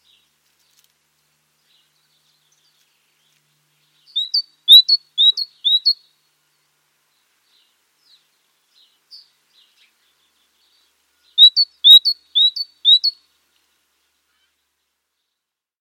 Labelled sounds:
Great Tit (Parus major)
- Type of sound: song